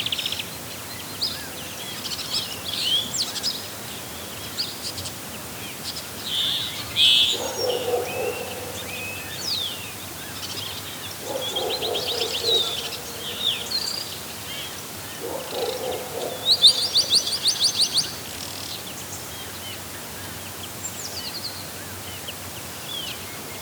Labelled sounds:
Spotless Starling (Sturnus unicolor)